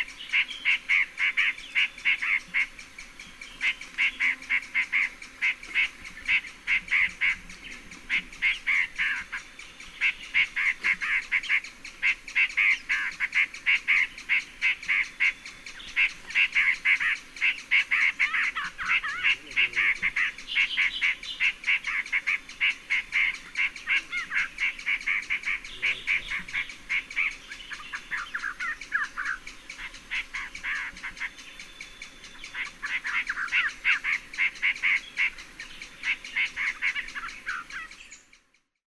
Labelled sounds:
Olive-breasted Greenbul (Arizelocichla kikuyuensis)